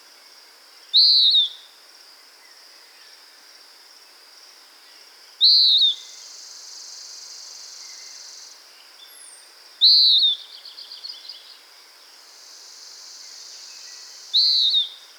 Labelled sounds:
Western Wood Pewee (Contopus sordidulus)
- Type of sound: song